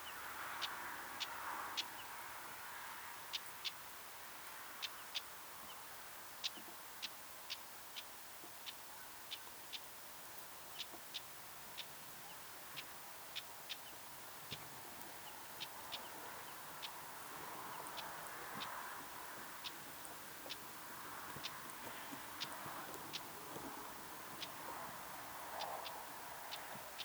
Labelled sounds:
Booted Warbler (Iduna caligata)